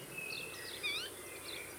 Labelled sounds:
Krüper's Nuthatch (Sitta krueperi)
- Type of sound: call
- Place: Lesbos Prefecture (near Achladeri), North Aegean, Egeo, Greece
- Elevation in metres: 10
- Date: 2016-05-30 11:00